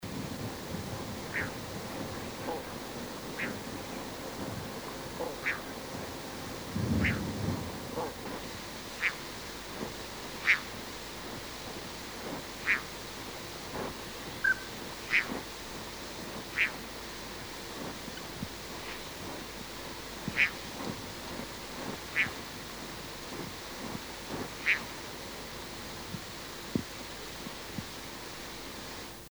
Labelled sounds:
Crested Duck (Lophonetta specularioides)
- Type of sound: call
- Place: Santa Cruz: near n side of Lago Cardiel, Argentina
- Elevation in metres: 700
- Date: 1984-02-19